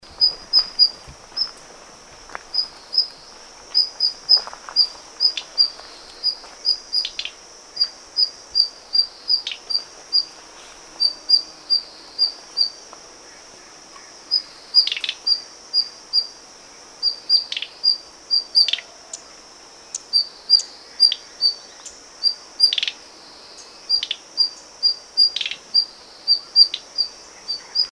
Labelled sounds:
Golden Bush Robin (Tarsiger chrysaeus)
- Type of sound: call
- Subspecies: chrysaeus
- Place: Narphung, Trashigang, Bhutan
- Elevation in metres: 2100
- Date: 2012-11-21 08:00
- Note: A pair seen, though briefly many times, in roadside vegetation on upper and lower bank moving back and forth. After playback of XC114992